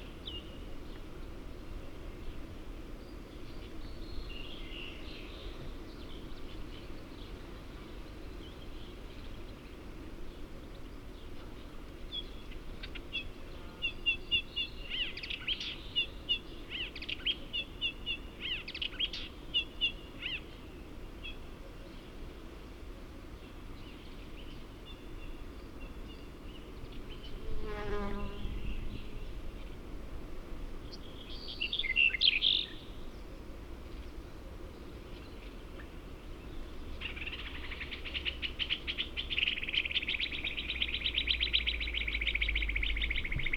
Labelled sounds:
Eastern Rock Nuthatch (Sitta tephronota)
- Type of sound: song